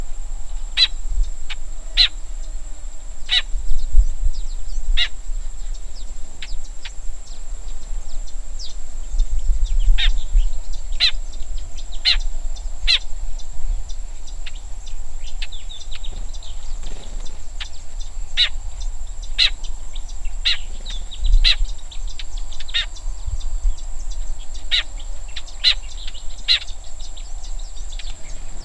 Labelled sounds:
Cinnamon Weaver (Ploceus badius)
- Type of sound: call
- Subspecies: badius
- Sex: female, male
- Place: Sennar, Sennar, Sudan
- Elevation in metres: 420
- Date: 2014-10-07 00:00
- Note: Male (loud nasal calls) and female (quieter tuck calls). At a colony, with nests low in Acacia bushes, hanging over water in an irrigation ditch in farmland (mostly sorghum)